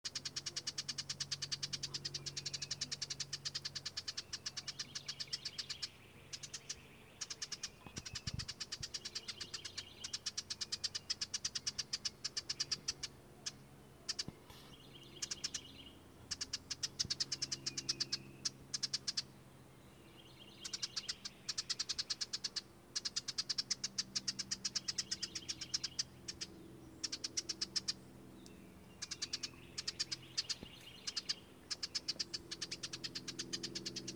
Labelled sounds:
Ruby-crowned Kinglet (Corthylio calendula)
- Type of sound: call, song
- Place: Iola, Grimes County, Texas, United States
- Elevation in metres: 60
- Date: 1990-04-01 10:30